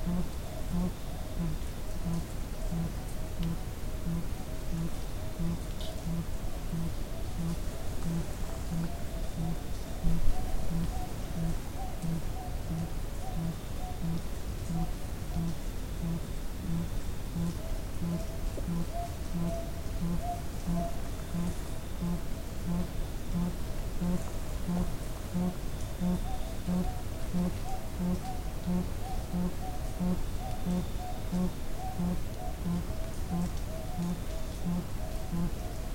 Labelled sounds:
Blakiston's Fish Owl (Bubo blakistoni)
- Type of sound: song